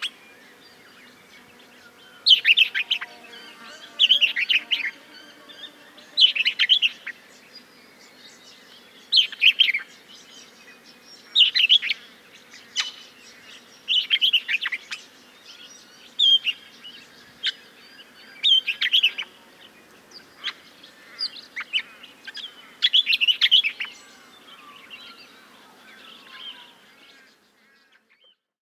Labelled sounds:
Red-rumped Parrot (Psephotus haematonotus)